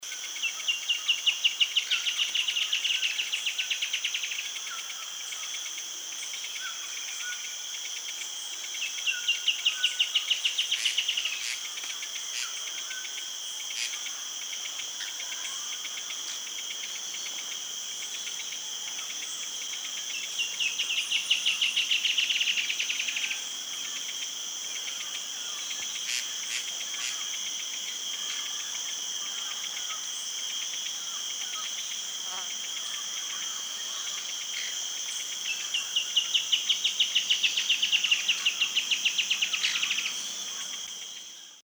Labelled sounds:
Pygmy Antwren (Myrmotherula brachyura)
- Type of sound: song
- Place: Manaus. Road off BR174 at km 41, Brazil
- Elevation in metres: 100
- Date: 1998-12-15 07:57